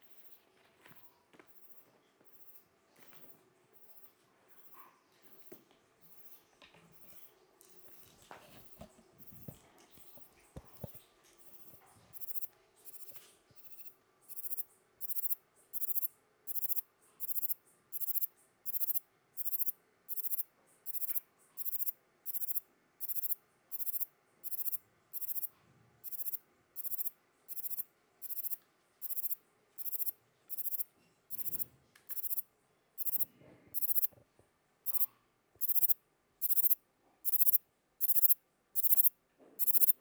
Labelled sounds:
Platycleis intermedia
- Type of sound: calling song
- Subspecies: microniseos
- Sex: male
- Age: adult
- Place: Rhodos, Beach area Kallithea, 2007-06-07, Greece
- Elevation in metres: 10
- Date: 2007-06-09 23:26
- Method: studio recording
- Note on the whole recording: male B3